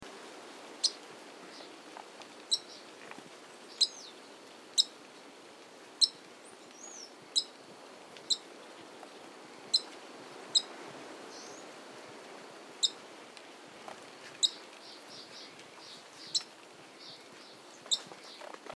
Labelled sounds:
Mottle-cheeked Tyrannulet (Phylloscartes ventralis)
- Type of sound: call
- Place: Atalaya, Ucayali Region, Peru
- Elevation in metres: 2000
- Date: 2013-09-30 09:04